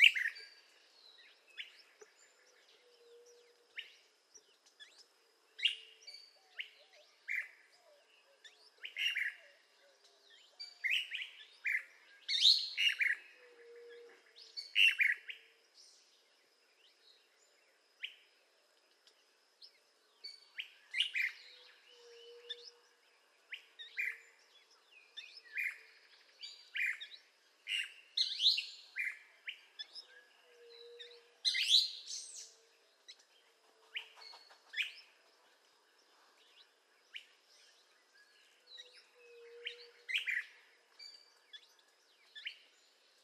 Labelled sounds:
Thick-billed Kingbird (Tyrannus crassirostris)
- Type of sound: call